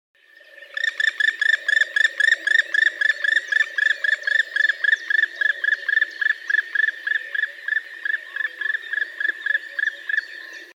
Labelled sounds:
Black Woodpecker (Dryocopus martius)
- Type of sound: flight call
- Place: Bükkzsérc, Mezőkövesdi, Borsod-Abauj-Zemplen, Hungary
- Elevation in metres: 300
- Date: 2002-05-14 06:00
- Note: This adult bird called as it flew away from the recordist through broad leaf woodland in the Bukk Hills National Park. The sonagram for this call can be found in the monograph of the species by renowned woodpecker expert Gerard Gorman